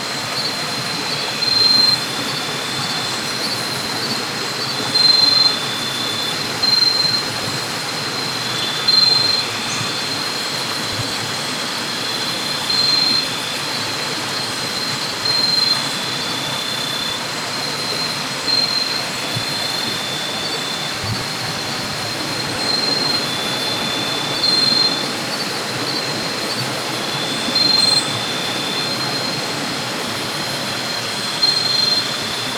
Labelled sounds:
Trellius helverseni
- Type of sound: calling song